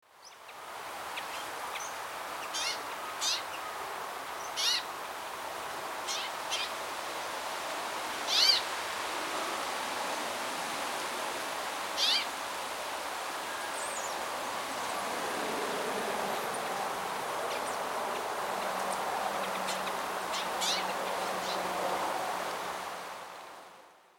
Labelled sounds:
Brambling (Fringilla montifringilla)
- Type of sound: contact & flight calls
- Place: Send, Surrey, England, United Kingdom
- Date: 2005-11-15 09:30